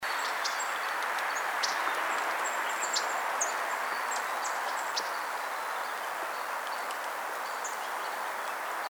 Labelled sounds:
Audubon's Warbler (Setophaga auduboni)
- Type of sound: call
- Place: Flagstaff, Coconino, Arizona, United States
- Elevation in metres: 2100
- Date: 2013-08-24 18:00
- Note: Natural 'vit' calls from a bird about 8m up in Ponderosa Pine parkland